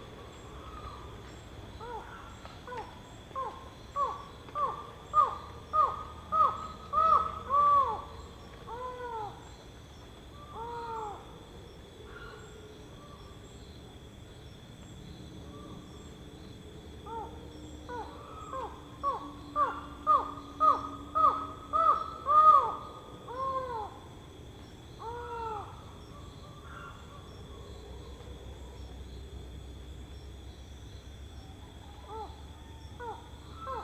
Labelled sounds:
Collared Forest Falcon (Micrastur semitorquatus)